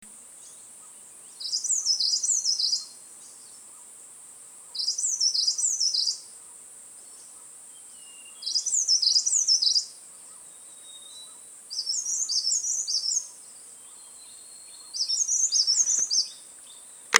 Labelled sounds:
Davison's Leaf Warbler (Phylloscopus intensior)
- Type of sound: call, song
- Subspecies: muleyitensis
- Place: Mon Pin, Amphoe Fang, Chang Wat Chiang Mai, Thailand
- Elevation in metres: 1600
- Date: 2016-03-28 08:30